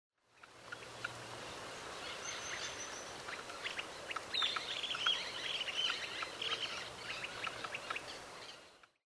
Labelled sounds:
Chestnut Piculet (Picumnus cinnamomeus)